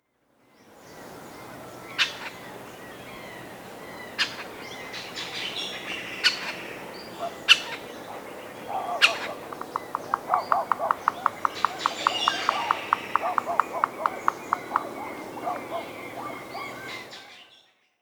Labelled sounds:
Velasquez's Woodpecker (Melanerpes santacruzi)
- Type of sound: call
- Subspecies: grateloupensis
- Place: Amatlan, Veracruz, Mexico
- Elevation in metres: 700
- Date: 2006-01-04 10:30